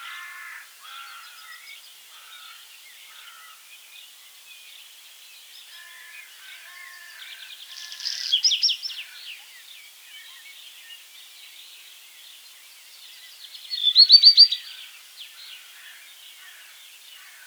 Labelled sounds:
Black Redstart (Phoenicurus ochruros)
- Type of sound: song